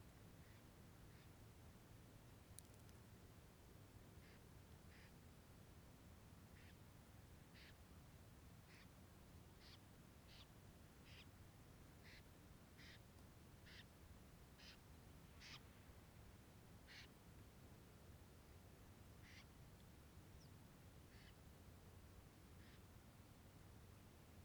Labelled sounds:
Common Snipe (Gallinago gallinago)
- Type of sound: call, flight call
- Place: Gmina Rydzyna (near Dąbcze), leszczyński, wielkopolskie, Poland
- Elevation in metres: 90
- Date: 2019-08-19 06:58